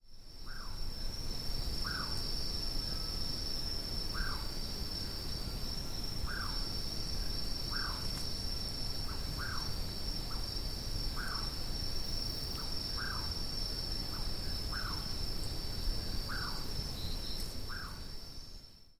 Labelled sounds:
Yucatan Poorwill (Nyctiphrynus yucatanicus)
- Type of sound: song
- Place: Valladolid, Yucatán, Mexico
- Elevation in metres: 30
- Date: 2019-03-31 06:02